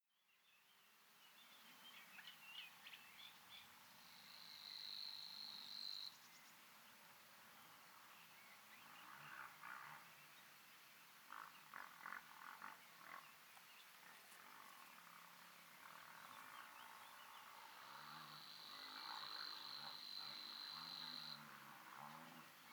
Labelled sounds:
Northern Raven (Corvus corax)
- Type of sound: call, song
- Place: Rosenau, Haut-Rhin, Grand Est, France
- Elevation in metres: 240
- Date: 2020-05-16 20:30
- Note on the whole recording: Recorded with Olympus LS-P4 Filters used : High-pass filter 1000 Hz -12dB, Fade in, Fade out